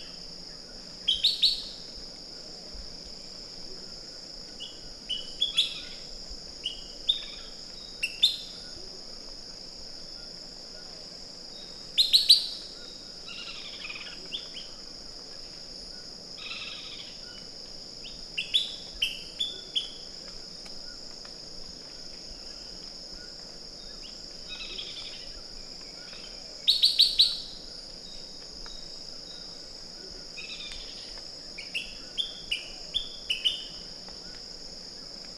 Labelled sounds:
Chestnut-rumped Woodcreeper (Xiphorhynchus pardalotus)
- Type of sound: call